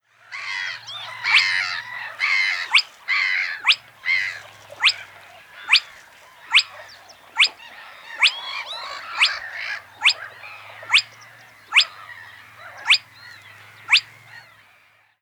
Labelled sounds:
Spotted Crake (Porzana porzana)
- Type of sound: song
- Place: Neeracherried ZH, Switzerland
- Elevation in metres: 400
- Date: 2020-04-26 09:10